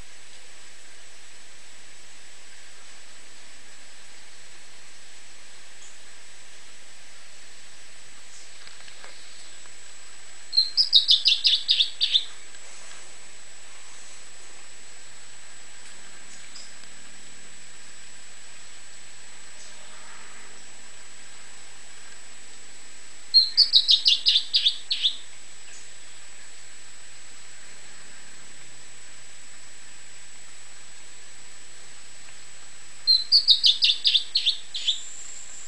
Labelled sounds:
Bertoni's Antbird (Drymophila rubricollis)
- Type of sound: song